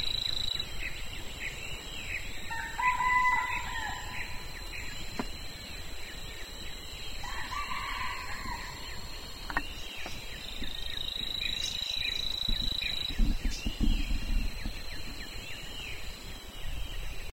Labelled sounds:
Red Junglefowl (Gallus gallus)
- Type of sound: song